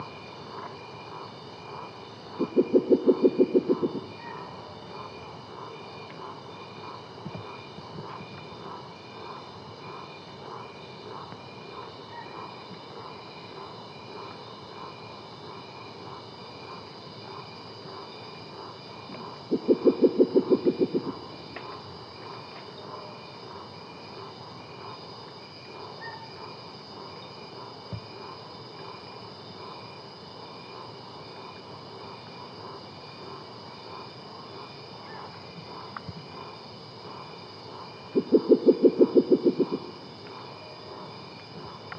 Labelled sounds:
Spectacled Owl (Pulsatrix perspicillata)
- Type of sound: song
- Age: adult
- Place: Nueva Esperanza, Federico Roman, Pando Department, Bolivia
- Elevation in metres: 160
- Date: 2021-08-24 19:23